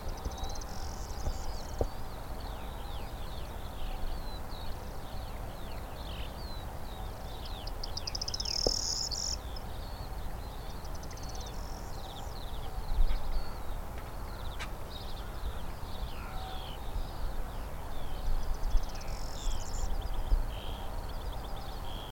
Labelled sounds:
Corn Bunting (Emberiza calandra)
- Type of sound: song